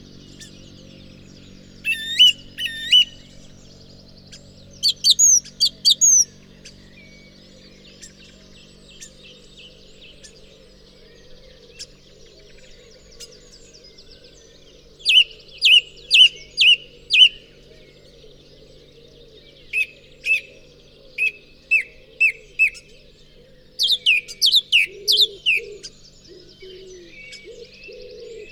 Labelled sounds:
Song Thrush (Turdus philomelos)
- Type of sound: song
- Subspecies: clarkei
- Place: Ryedale District (near Helperthorpe), North Yorkshire, England, United Kingdom
- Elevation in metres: 80
- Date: 2018-04-25 04:14